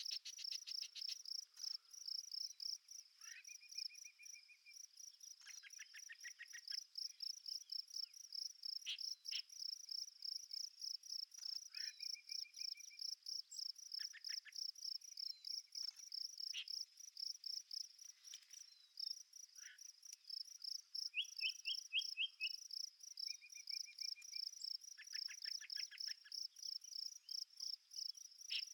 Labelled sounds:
Yellow-breasted Chat (Icteria virens)
- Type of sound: song